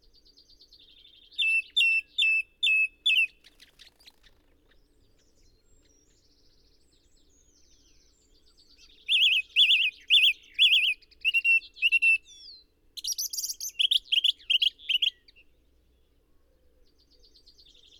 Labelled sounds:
Song Thrush (Turdus philomelos)
- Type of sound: song